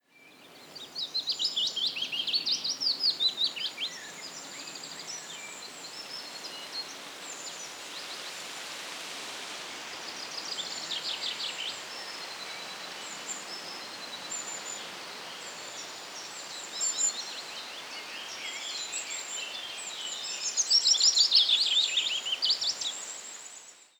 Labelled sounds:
Willow Warbler (Phylloscopus trochilus)
- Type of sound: song
- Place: Marnaves, Tarn, Occitanie, France
- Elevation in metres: 460
- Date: 2017-04-16 13:15
- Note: Migration stop-over. High-pass filter (1000Hz, 6dB)